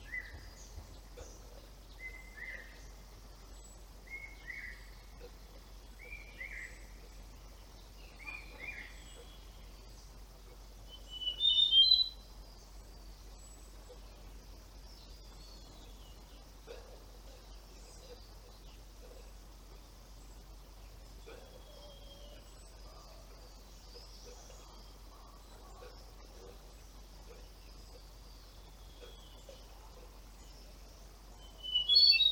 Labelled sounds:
White-tailed Robin (Myiomela leucura)